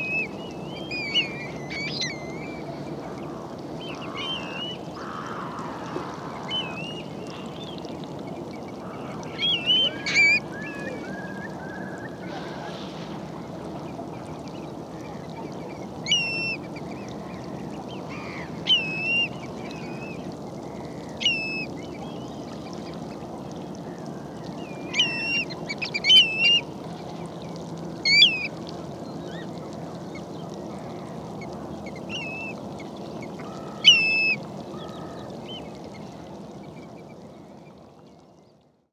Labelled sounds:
Grey Plover (Pluvialis squatarola)